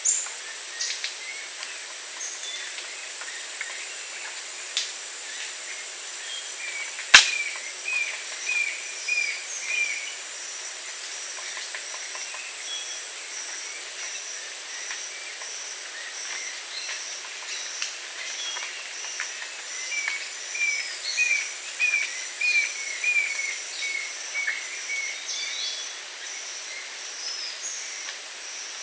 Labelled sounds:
Sclater's Antwren (Myrmotherula sclateri)
- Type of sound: song